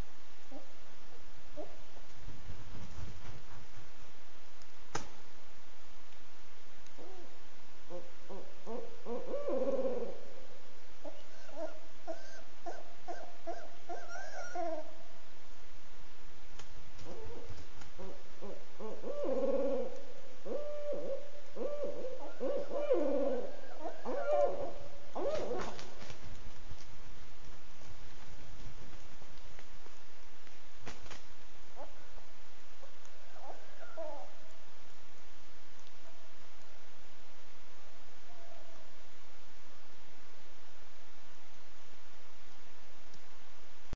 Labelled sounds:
Barred Owl (Strix varia)